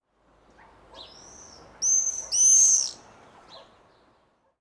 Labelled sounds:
Common Swift (Apus apus)
- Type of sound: flight call
- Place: Ribeira de Pena e Santo Aleixo de Além-Tâmega (near Ribeira de Pena), Ribeira de Pena, Vila Real, Portugal
- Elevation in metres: 460
- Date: 2023-07-19 06:30
- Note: Near the colony (in a residential house)